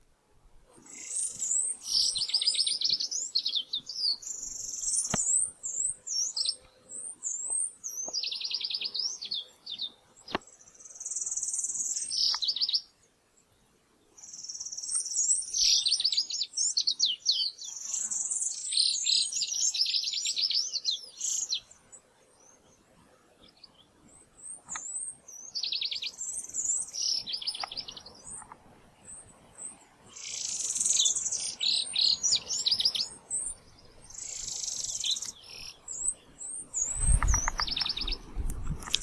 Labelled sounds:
Yellow-breasted Brushfinch (Atlapetes latinuchus)
- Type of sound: song
- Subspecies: baroni
- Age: adult
- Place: Achupas, Leymebamba, Amazonas, Peru
- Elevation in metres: 3100
- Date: 2019-08-29 13:30